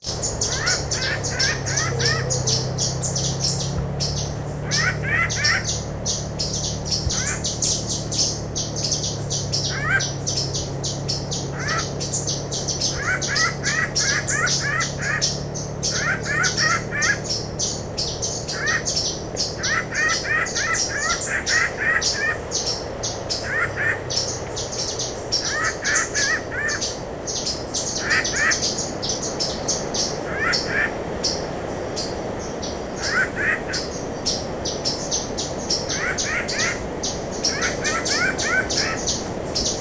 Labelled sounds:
Yellow-billed Cacique (Amblycercus holosericeus)
- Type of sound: call
- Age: adult
- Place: Localidad Sendero Manglar al Este de Sisal, Mexico
- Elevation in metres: 0
- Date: 2024-01-21 08:30